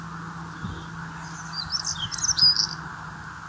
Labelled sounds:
European Stonechat (Saxicola rubicola)
- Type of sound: song
- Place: Hagenbroek, Lier, Flanders, Belgium
- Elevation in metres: 10
- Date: 2019-03-30